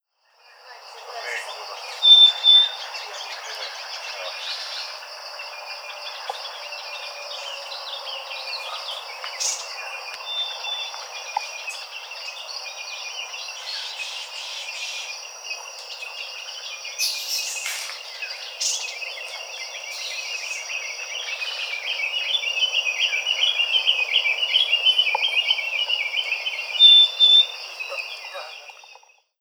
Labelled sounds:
Green Hylia (Hylia prasina)
- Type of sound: song
- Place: Kakum NP (walkway), Ghana
- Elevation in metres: 220
- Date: 2014-04-14 06:30
- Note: Tall rain forest. Low frequency noise filtered out